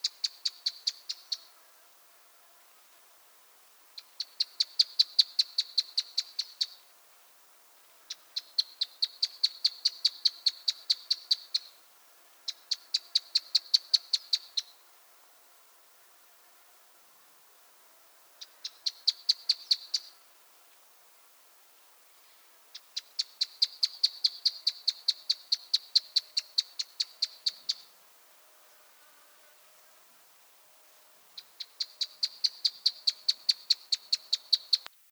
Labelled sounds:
Bolivian Earthcreeper (Tarphonomus harterti)
- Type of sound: song?